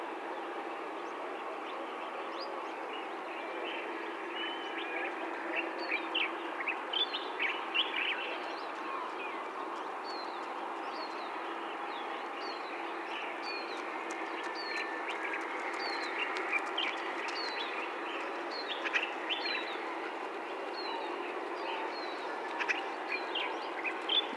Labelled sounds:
Eurasian Siskin (Spinus spinus)
- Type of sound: flight call
- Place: Inezgane, Inzegane-Ait Melloul, Souss-Massa, Morocco
- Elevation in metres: 0
- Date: 2024-03-03 08:30
- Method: in the hand